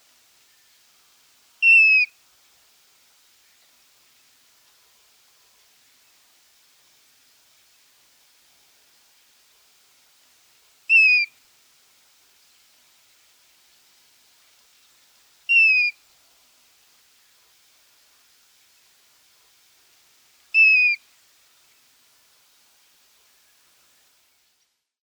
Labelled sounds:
Say's Phoebe (Sayornis saya)
- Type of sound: call